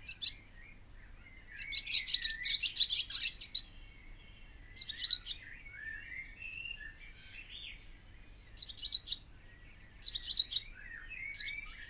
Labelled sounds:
Barn Swallow (Hirundo rustica)
- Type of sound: song